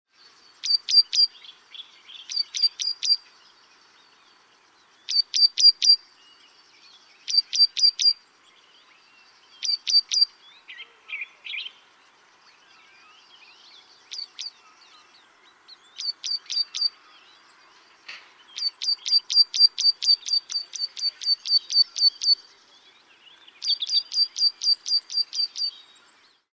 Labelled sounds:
Karoo Prinia (Prinia maculosa)
- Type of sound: song
- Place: Kirstenbosch Botanical Garden, Cape Town, Western Cape, South Africa
- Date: 2017-10-02 09:30